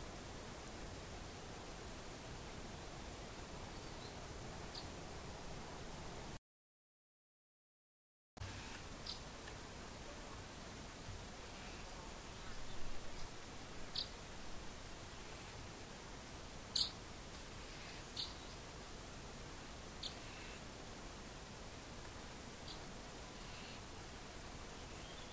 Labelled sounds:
Eurasian Crag Martin (Ptyonoprogne rupestris)